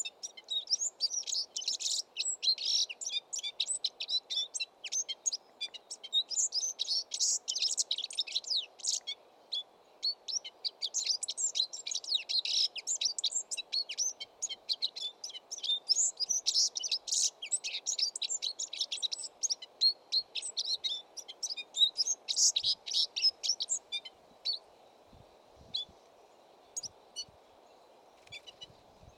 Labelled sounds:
Citril Finch (Carduelis citrinella)
- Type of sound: song